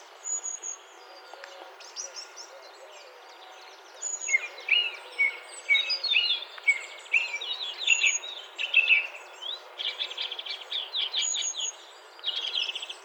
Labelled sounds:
Song Thrush (Turdus philomelos)
- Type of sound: song